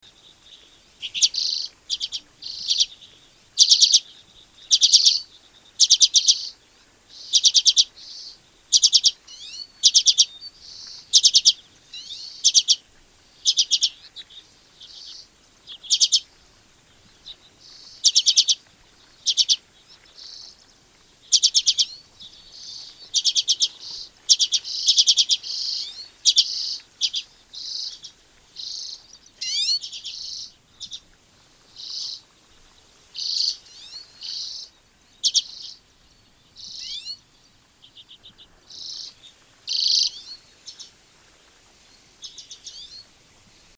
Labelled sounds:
Arctic Redpoll (Acanthis hornemanni)
- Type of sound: song
- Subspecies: exilipes
- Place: Safety Sound, Nome Census Area, Alaska, United States
- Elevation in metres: 0
- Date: 2013-05-24 14:30
- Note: group #5. Natural vocalizations; song from a group of eight or so birds flying over a large patch of willows not far off the ocean